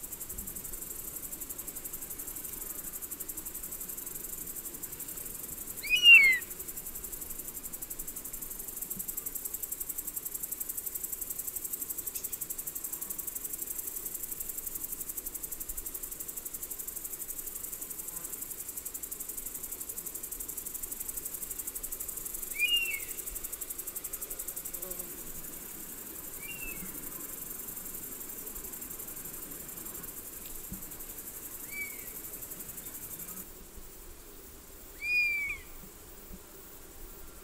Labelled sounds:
European Honey Buzzard (Pernis apivorus)
- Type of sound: flight call